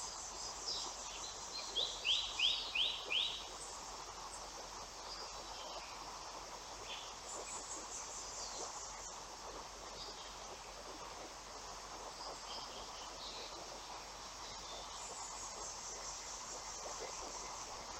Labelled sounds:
Lesser Cuckooshrike (Lalage fimbriata)